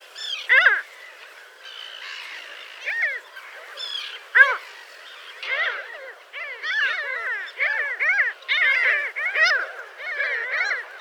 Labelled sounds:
Mediterranean Gull (Ichthyaetus melanocephalus)
- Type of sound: call
- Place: Comuna Murighiol, Județul Tulcea, Romania
- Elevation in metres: 0
- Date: 2014-05-06 06:00